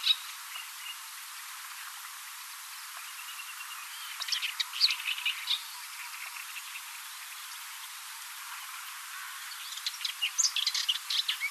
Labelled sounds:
Eastern Subalpine Warbler (Curruca cantillans)
- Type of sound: song